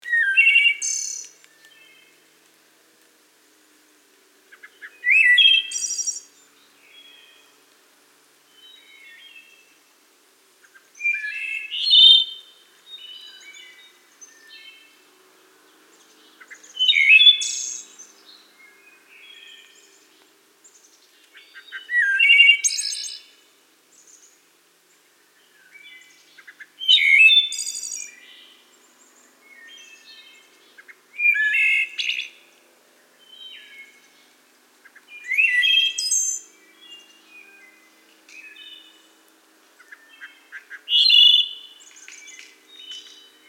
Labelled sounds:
Wood Thrush (Hylocichla mustelina)
- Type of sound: song
- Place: Cannon River Wilderness Area, Rice, Minnesota, United States
- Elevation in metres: 280
- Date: 2013-05-16 19:12
- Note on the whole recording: Second bird recorded on this date. Same bird as XC133908, now from perhaps 20m away. The bird from XC133906 can be heard in the background. Recorded with homemade Parabolic reflector and Olympus LS-10S. Filtered low frequencies for traffic noise